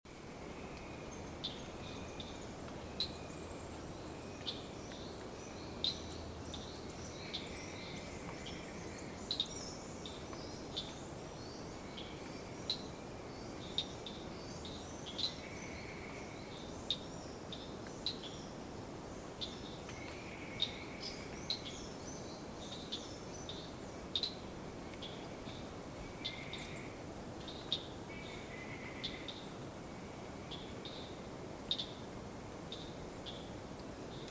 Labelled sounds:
Hooded Mountain Tanager (Buthraupis montana)
- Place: Vereda Carrizal, Sisavita, Colombia
- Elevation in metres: 2400
- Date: 2002-03-22